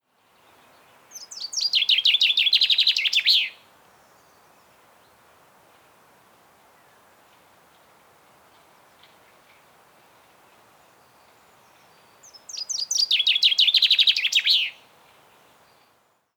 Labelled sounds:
Common Chaffinch (Fringilla coelebs)
- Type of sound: song
- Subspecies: coelebs
- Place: Área Metropolitalitana y Corredor del Henares (near Madrid), Madrid, Comunidad de Madrid, Spain
- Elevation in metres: 650
- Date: 2015-03-03 14:30
- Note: Sennheiser ME66 + K6 + FEL 3.5 MX + Sony PCM-M10. Low Cut (1000 Hz - 6 db) and fade in/out with Audacity